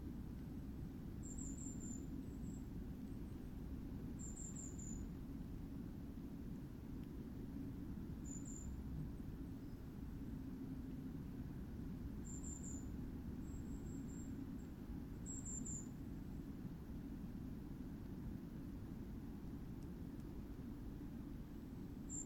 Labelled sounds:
Goldcrest (Regulus regulus)
- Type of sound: call
- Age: adult
- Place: Celle (near Nienhagen), Niedersachsen, Germany
- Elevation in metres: 50
- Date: 2021-01-11 08:05